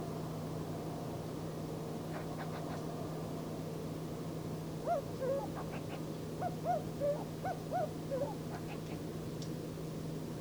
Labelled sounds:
Common Cuckoo (Cuculus canorus)
- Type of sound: call
- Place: Great Britain (near Ulverston), Cumbria, England, United Kingdom
- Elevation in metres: 20
- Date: 2022-05-09 01:57